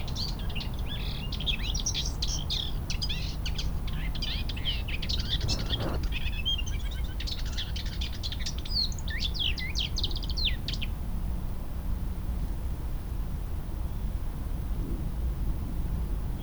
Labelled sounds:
Eastern Subalpine Warbler (Curruca cantillans)
- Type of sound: song